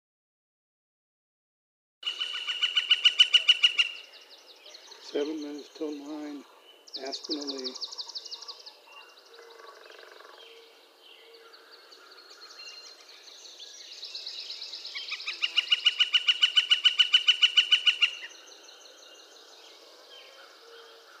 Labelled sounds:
Northern Flicker (Colaptes auratus)
- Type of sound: call, song
- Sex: male
- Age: adult
- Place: Harmony (near Niobe), Chautauqua County, New York, United States
- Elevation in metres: 440
- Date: 2023-04-21 09:00
- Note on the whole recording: 54° F Mostly Clear, Wind 1 on the Beaufort Scale. Old RR Right-of-way through 1,300-acre marsh. High Pass Filter Used at 250 hZ, Normalized to -3dB. Background Species: American Crow, Mourning Dove, Canada Goose, Swamp Sparrow